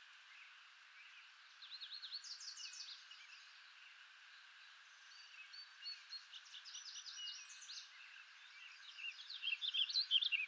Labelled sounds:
Song Sparrow (Melospiza melodia)
- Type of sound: song